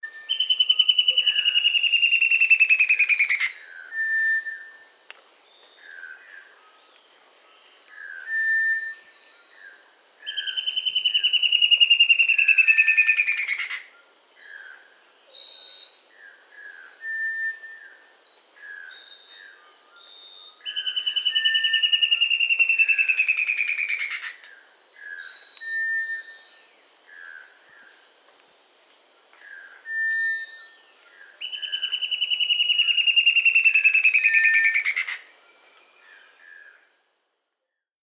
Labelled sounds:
White-browed Antbird (Myrmoborus leucophrys)
- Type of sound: song
- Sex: male
- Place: Reserva Natural Palmarí, Rio Javarí, AM, Brazil
- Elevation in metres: 80
- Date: 2018-08-19 16:30